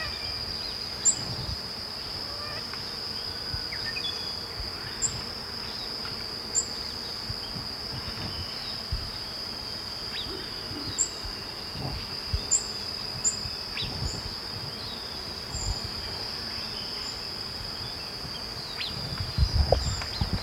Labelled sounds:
Fiji Parrotfinch (Erythrura pealii)
- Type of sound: call
- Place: Vunisea-Namara Rd., Kadavu, Fiji